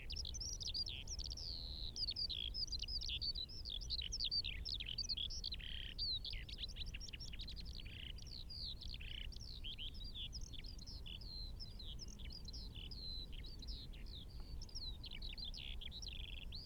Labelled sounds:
Eurasian Skylark (Alauda arvensis)
- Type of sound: song